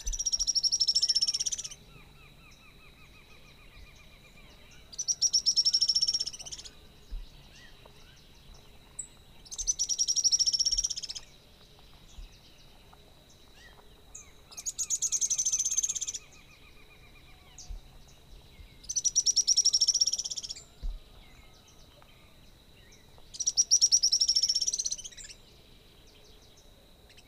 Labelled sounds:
Stripe-crowned Spinetail (Cranioleuca pyrrhophia)
- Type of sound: song